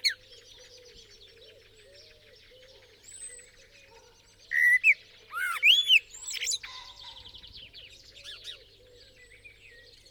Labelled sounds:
Common Blackbird (Turdus merula)
- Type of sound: song